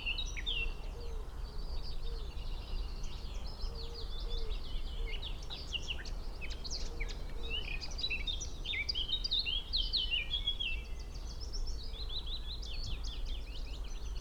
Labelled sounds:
Eurasian Blackcap (Sylvia atricapilla)
- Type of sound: song